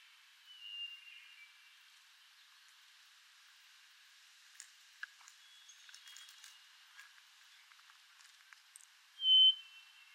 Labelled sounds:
Hermit Thrush (Catharus guttatus)